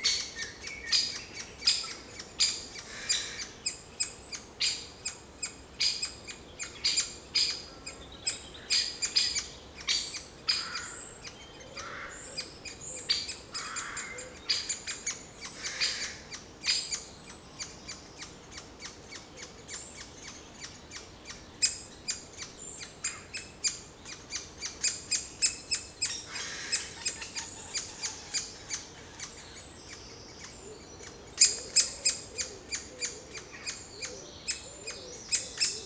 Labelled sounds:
Great Spotted Woodpecker (Dendrocopos major)